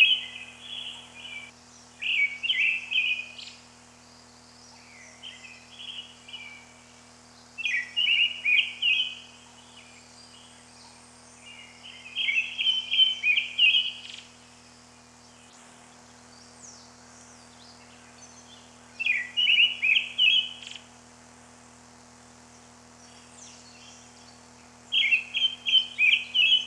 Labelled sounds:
Pale Thrush (Turdus pallidus)
- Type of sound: song
- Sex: male
- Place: Bychikha, Khabarovsky District, Khabarovsk Krai, Russian Federation
- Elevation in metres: 50
- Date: 1994-05-22 11:30